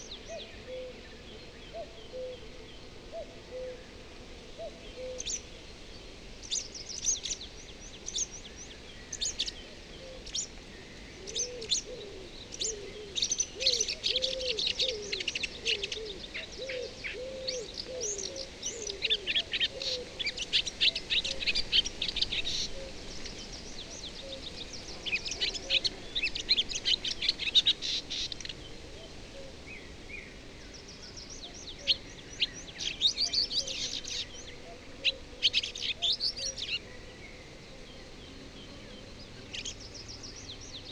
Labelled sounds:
Red-backed Shrike (Lanius collurio)
- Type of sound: song